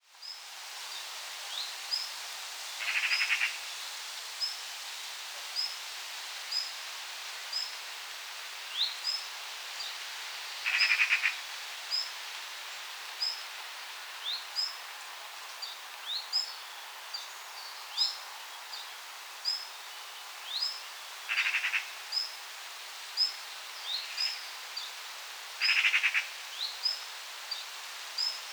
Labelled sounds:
Common Chiffchaff (Phylloscopus collybita)
- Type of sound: alarm call, begging call
- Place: Gemeinde Schlins (near Schlins), Feldkirch, Vorarlberg, Austria
- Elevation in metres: 550
- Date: 2021-07-04 10:45